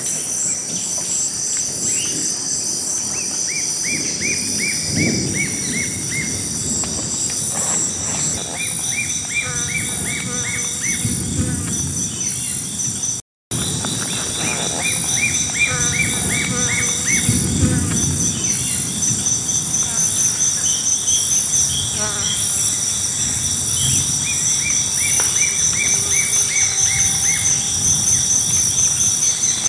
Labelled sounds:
White-flanked Antwren (Myrmotherula axillaris)
- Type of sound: song